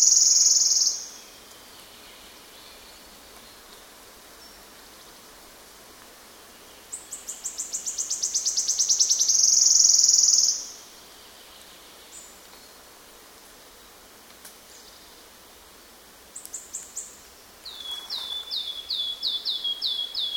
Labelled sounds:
Wood Warbler (Phylloscopus sibilatrix)
- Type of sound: song